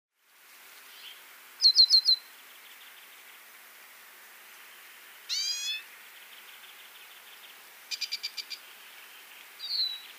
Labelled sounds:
Lesser Goldfinch (Spinus psaltria)
- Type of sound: call
- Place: Patagonia - Sonoita Creek Preserve, Santa Cruz county, Arizona, United States
- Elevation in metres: 1200
- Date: 2012-03-28 13:44